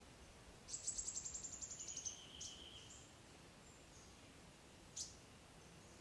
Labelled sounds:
Mrs. Gould's Sunbird (Aethopyga gouldiae)
- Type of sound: call, song
- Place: Zixi Mountain Scenic Spot, Chuxiong, Yunnan, China
- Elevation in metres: 2300
- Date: 2022-04-04 14:37